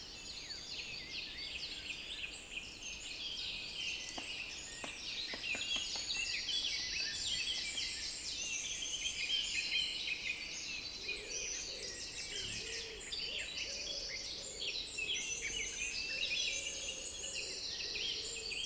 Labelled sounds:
Great Spotted Woodpecker (Dendrocopos major)